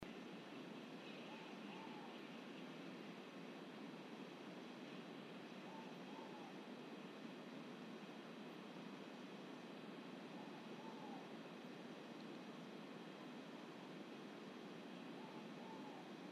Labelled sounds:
Ivory-breasted Pitta (Pitta maxima)
- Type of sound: song
- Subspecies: morotaiensis
- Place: Morotai, km6 ne of Sidowa, North Maluku, Indonesia
- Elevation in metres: 420
- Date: 2014-09-07 11:48
- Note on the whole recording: Bird "1"